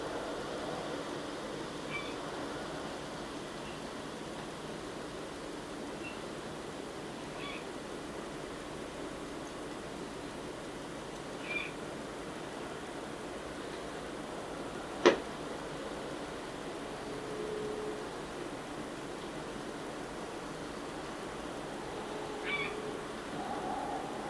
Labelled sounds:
Grey Heron (Ardea cinerea)
- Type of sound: nocturnal flight call
- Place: Uppsala, Uppsala, Uppsala län, Sweden
- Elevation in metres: 30
- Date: 2022-06-19 01:10
- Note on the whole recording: Nocmig in suburban Uppsala with Telinga mono parabolic and Zoom F2. Gray heron?